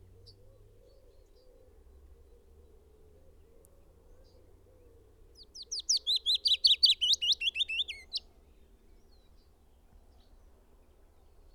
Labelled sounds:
Willow Warbler (Phylloscopus trochilus)
- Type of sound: song